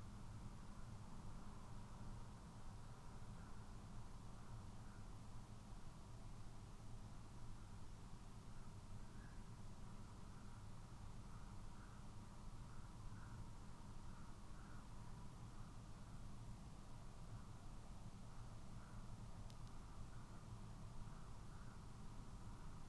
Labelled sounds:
Tawny Owl (Strix aluco)
- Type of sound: call